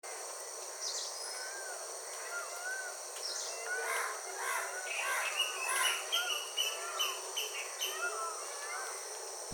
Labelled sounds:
Indian Peafowl (Pavo cristatus)
- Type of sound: call
- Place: Bardez (near Calangute), North Goa, Goa, India
- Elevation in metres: 10
- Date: 2014-11-11 10:00